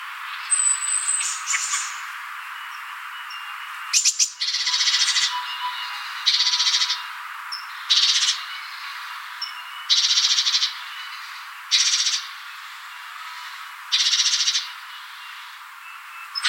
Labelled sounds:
Great Tit (Parus major)
- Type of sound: alarm call
- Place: Augsburg, Vogelmauer 13, Germany
- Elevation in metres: 480
- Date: 2016-01-06 10:00
- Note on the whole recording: in city-habitat..in a little garden -- sound was trapped..from 07:00: "& Blue tit: alarm"